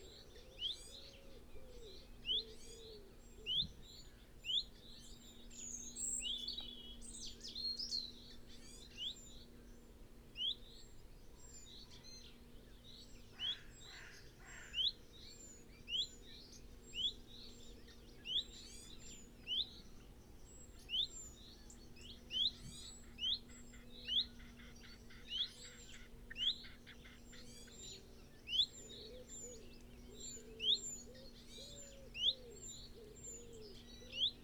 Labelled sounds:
Common Chiffchaff (Phylloscopus collybita)
- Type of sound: call